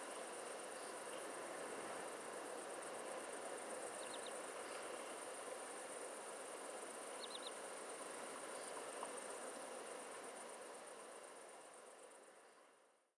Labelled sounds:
Wood Sandpiper (Tringa glareola)
- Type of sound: nocturnal flight call